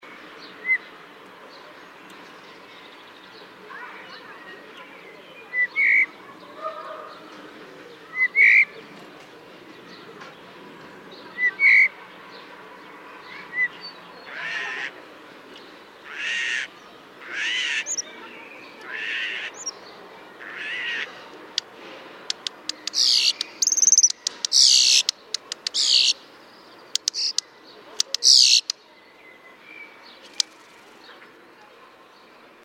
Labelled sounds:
Common Starling (Sturnus vulgaris)
- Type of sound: song
- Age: adult
- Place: Esparreguera, Baix Llobregat, Catalunya, Spain
- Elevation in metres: 240
- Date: 2020-04-09 19:30
- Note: Urban area, noisy background